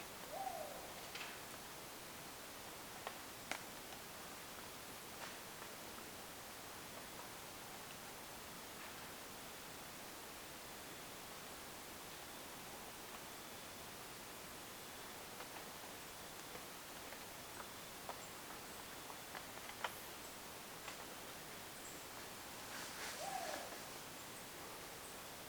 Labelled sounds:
African Wood Owl (Strix woodfordii)
- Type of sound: call
- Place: Suni camp, Chita Forest, southern Udzungwa Scarp, Tanzania
- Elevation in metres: 1502
- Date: 2019-07-10 02:00